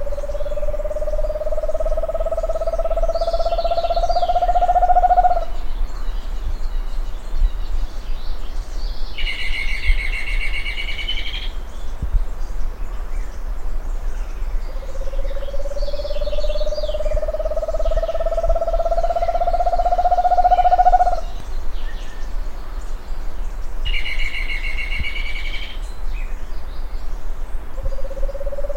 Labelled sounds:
Undulated Antpitta (Grallaria squamigera)
- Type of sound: song